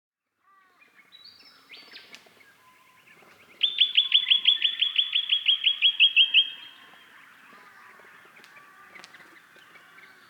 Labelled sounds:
Jacky Winter (Microeca fascinans)
- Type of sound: song
- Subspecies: fascinans
- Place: The Pilliga, New South Wales, Australia
- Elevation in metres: 320
- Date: 2020-06-27 08:30